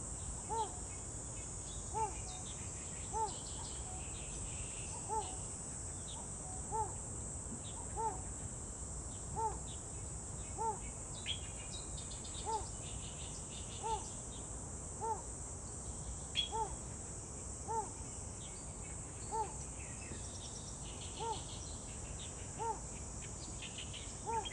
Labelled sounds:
Yellow Bittern (Ixobrychus sinensis)
- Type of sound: song